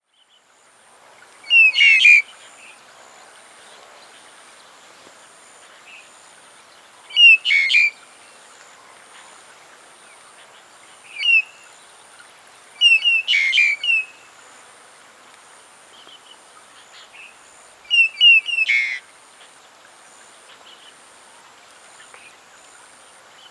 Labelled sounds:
Black-collared Starling (Gracupica nigricollis)
- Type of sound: song
- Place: Wat Yai Paddyfields, Wiang Kaen District, Chiang Rai, Thailand
- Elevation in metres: 360
- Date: 2023-01-07 14:11
- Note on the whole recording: Two birds flying overhead